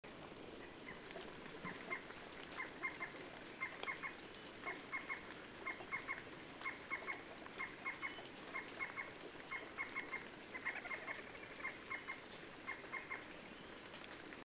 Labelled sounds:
Blackish Tapaculo (Scytalopus latrans)
- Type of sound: song
- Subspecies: subcinereus
- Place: Bosque Paja Blanca, Chotas, Cajamarca, Peru
- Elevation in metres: 3000
- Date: 2008-08-07 7:17